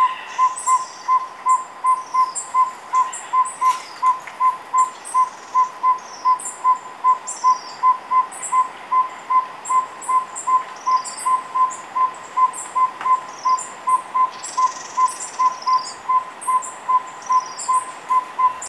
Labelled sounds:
Costa Rican Pygmy Owl (Glaucidium costaricanum)
- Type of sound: song